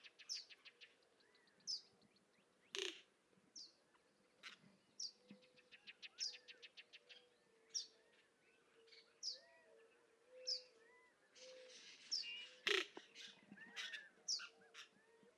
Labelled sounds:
Greater Roadrunner (Geococcyx californianus)
- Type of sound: bill rattle